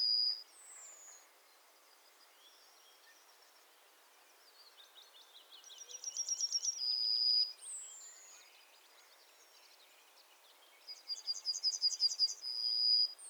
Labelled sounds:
Yellowhammer (Emberiza citrinella)